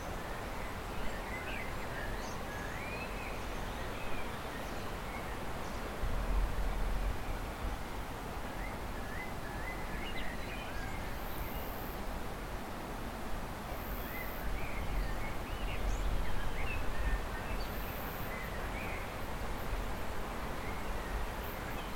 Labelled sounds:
New Zealand Bellbird (Anthornis melanura)
- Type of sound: song